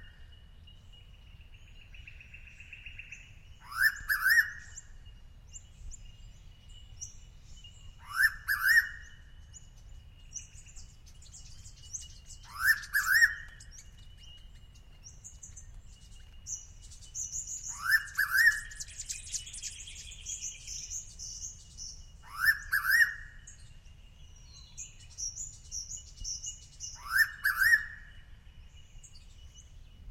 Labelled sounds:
Noisy Pitta (Pitta versicolor)
- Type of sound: song